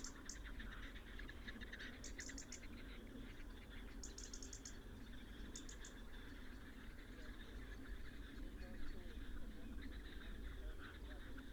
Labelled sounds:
Red-legged Partridge (Alectoris rufa)